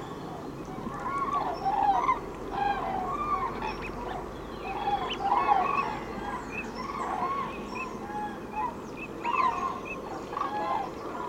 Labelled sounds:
Common Crane (Grus grus)
- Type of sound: call